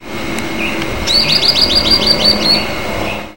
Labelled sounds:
Southern Beardless Tyrannulet (Camptostoma obsoletum)
- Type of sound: song
- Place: Itapecerica da Serra, SP, Brazil
- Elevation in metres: 900